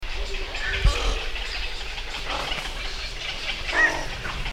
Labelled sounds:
Chinese Pond Heron (Ardeola bacchus)
- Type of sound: call
- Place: Yang County, Shaanxi, China
- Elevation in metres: 530
- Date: 2012-06-25 08:45
- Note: Calls of an adult at a nest in a large mixed heron colony. Young birds are also begging in the background